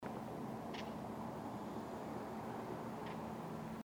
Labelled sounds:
Ringed Kingfisher (Megaceryle torquata)
- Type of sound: flight call
- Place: San Ramón, Provincia de Alajuela, Costa Rica
- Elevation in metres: 1100
- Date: 2020-10-20 07:00